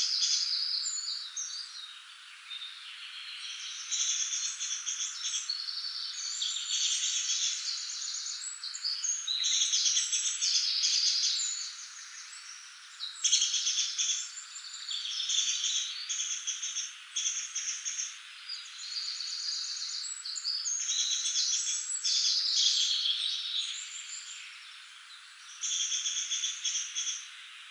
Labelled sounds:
Song Thrush (Turdus philomelos)